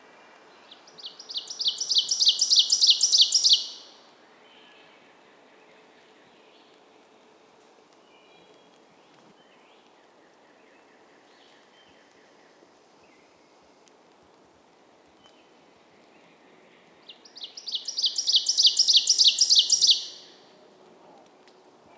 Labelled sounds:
Ovenbird (Seiurus aurocapilla)
- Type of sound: song
- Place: Moose Hill Wildlife Sanctuary, Sharon, Norfolk County, Massachusetts, United States
- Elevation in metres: 80
- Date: 2010-05-08